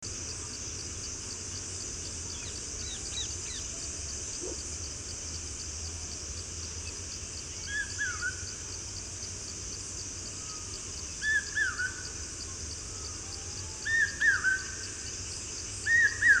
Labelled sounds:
Common Hawk-Cuckoo (Hierococcyx varius)
- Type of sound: song
- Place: Uttar Kalamati, Jalpaiguri, West Bengal, India
- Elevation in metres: 100
- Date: 2003-04-20 06:30